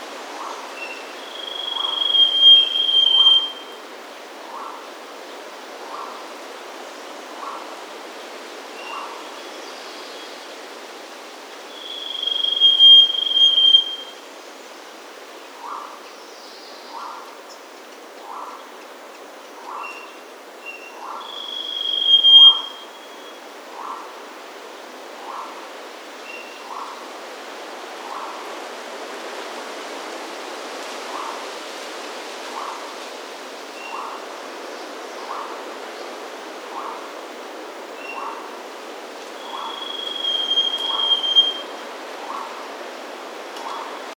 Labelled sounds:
Black-headed Sibia (Heterophasia desgodinsi)
- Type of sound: song